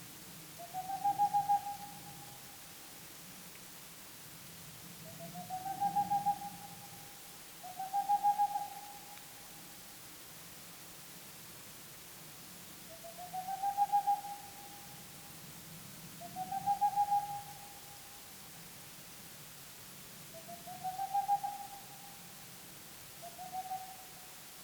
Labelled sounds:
Boreal Owl (Aegolius funereus)